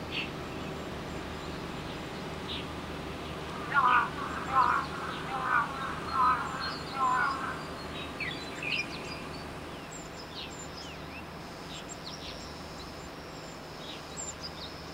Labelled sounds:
Large-billed Crow (Corvus macrorhynchos)
- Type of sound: call